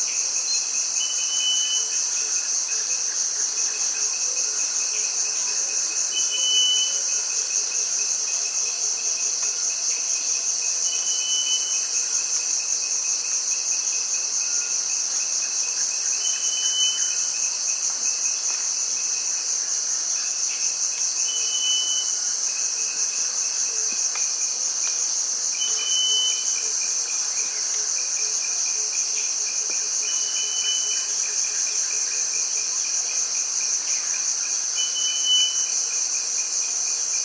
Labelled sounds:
Blackcap Illadopsis (Illadopsis cleaveri)
- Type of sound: song